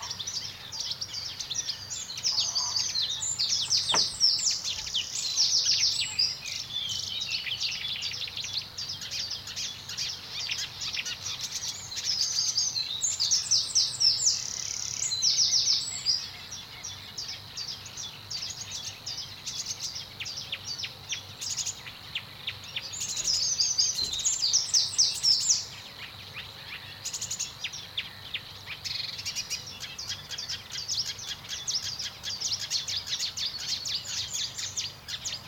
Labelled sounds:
Savi's Warbler (Locustella luscinioides)
- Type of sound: song